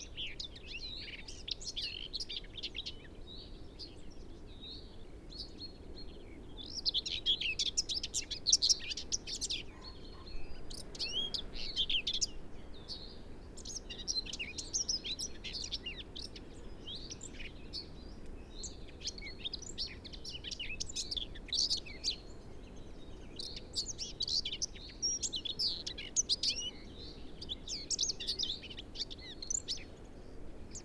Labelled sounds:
Common Whitethroat (Curruca communis)